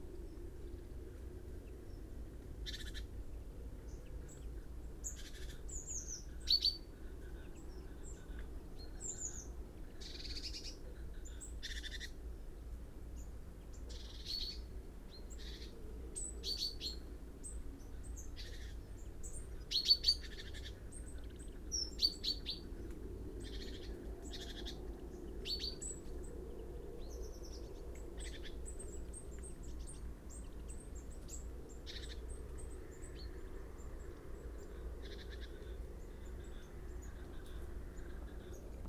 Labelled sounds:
Great Tit (Parus major)
- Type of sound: call
- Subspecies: newtoni
- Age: adult
- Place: Ryedale District, (near West Lutton), North Yorkshire, England, United Kingdom
- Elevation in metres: 100
- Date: 2019-09-22 09:18
- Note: Great tit call ... parabolic ... not filtered ... background noise